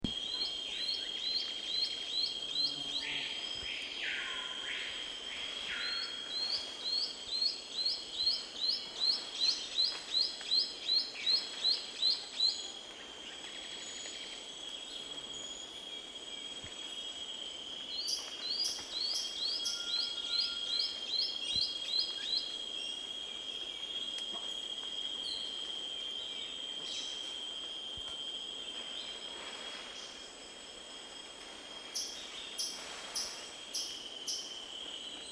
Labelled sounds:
Plain-throated Antwren (Isleria hauxwelli)
- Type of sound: song
- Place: Cristalino Jungle Lodge, MT, Brazil
- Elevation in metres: 260
- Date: 2013-09-16 10:00
- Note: Singing in mixed feeding flock